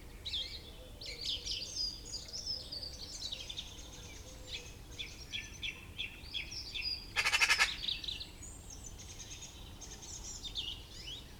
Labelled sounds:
Eurasian Magpie (Pica pica)
- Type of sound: call